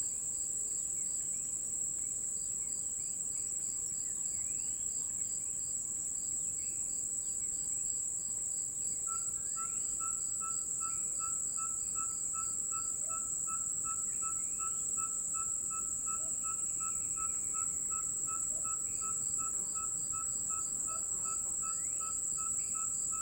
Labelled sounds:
Colima Pygmy Owl (Glaucidium palmarum)
- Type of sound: song